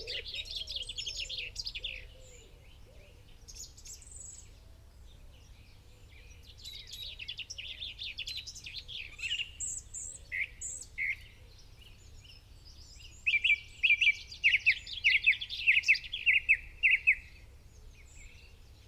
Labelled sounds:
Song Thrush (Turdus philomelos)
- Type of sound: song